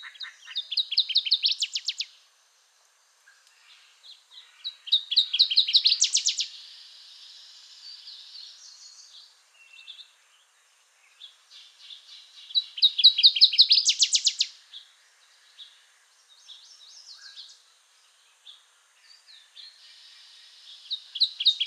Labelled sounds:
Northern Waterthrush (Parkesia noveboracensis)